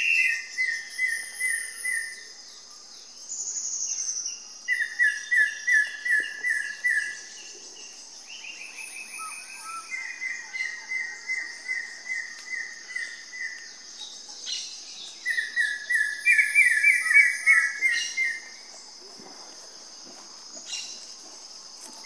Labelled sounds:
Goeldi's Antbird (Percnostola goeldii)
- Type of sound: song